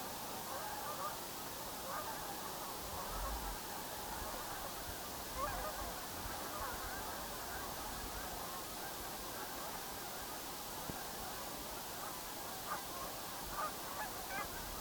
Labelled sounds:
Snow Goose (Anser caerulescens)
- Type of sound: call